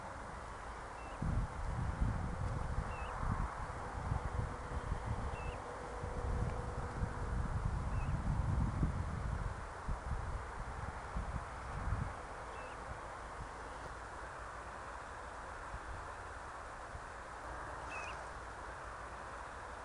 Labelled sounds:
Common Ringed Plover (Charadrius hiaticula)
- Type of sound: flight call
- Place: Hochfläche östlich Hochdorf an der Enz bei Ludwigsburg, Baden-Württemberg, Germany
- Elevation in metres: 340
- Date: 2019-09-25 07:45
- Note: Migrating bird calls for a few minutes, than flying west